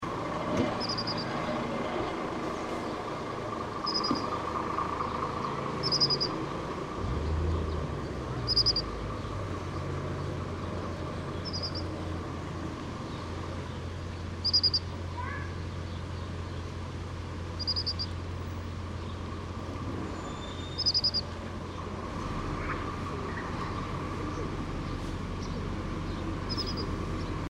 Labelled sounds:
Radde's Accentor (Prunella ocularis)
- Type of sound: call
- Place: Wadi Shees Park, United Arab Emirates
- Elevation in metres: 480
- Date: 2021-12-17 08:00